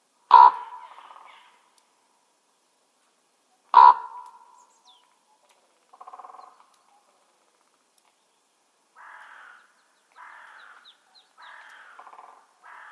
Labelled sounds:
Northern Raven (Corvus corax)
- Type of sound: call